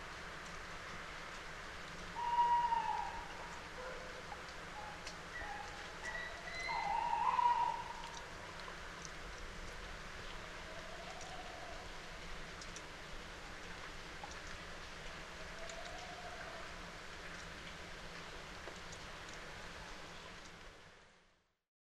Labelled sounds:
Tawny Owl (Strix aluco)